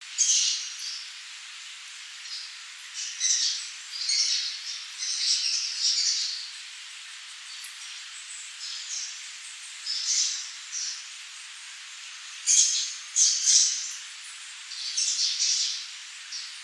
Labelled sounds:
Plume-toed Swiftlet (Collocalia affinis)
- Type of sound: flight call
- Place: Bukit Timah Nature Reserve, Singapore
- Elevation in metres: 70
- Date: 2019-06-02 14:30